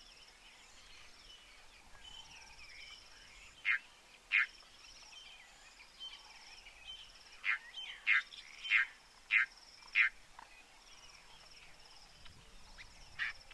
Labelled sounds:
Chinspot Batis (Batis molitor)
- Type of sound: call